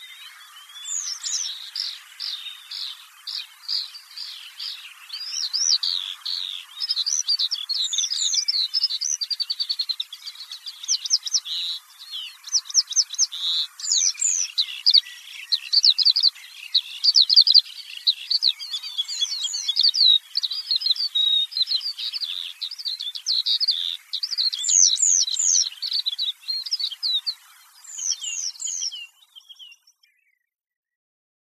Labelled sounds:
Eurasian Skylark (Alauda arvensis)